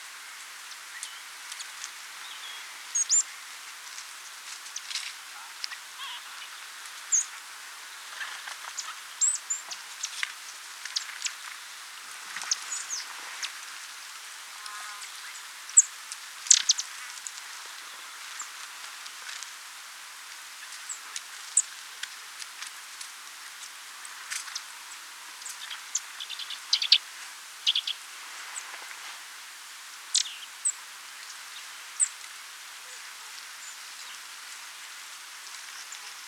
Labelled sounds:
Rufous-fronted Bushtit (Aegithalos iouschistos)